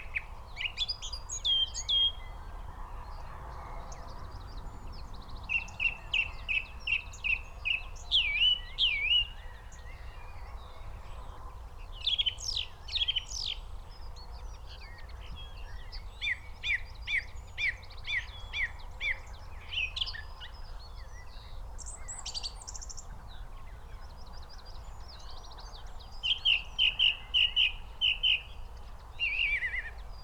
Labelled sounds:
Song Thrush (Turdus philomelos)
- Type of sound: song